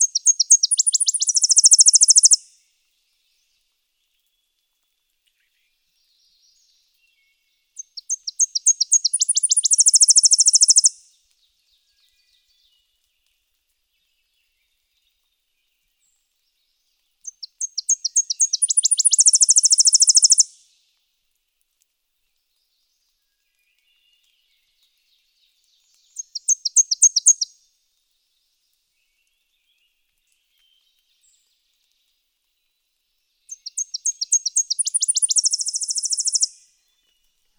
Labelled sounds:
Tennessee Warbler (Leiothlypis peregrina)
- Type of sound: song